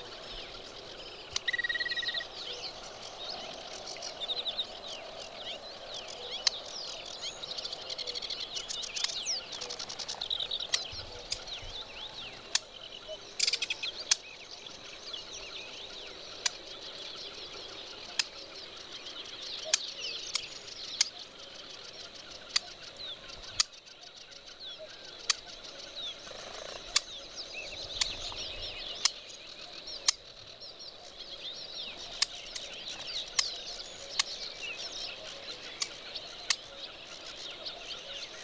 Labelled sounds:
Aquatic Warbler (Acrocephalus paludicola)
- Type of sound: call